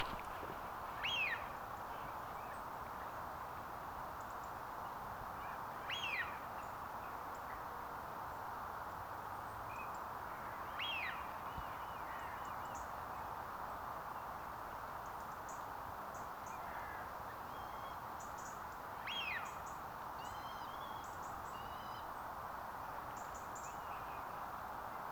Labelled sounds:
Eurasian Wigeon (Mareca penelope)
- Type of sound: call
- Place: Oxford, Oxfordshire, England, United Kingdom
- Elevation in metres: 60
- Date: 2019-11-16 13:30
- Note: Comments: N/A. Recording modifications: None; recorded with Olympus LS-P1. Habitat (inc. vegetation and level): Flooded meadow. Behaviour: N/A. Sex (with ID cues): N/A. Weather and other conditions: Cloudy afternoon. Comments on other birds: Anas crecca calls at 0:09, Vanellus vanellus 0:18-0:22, Erithacus rubecula throughout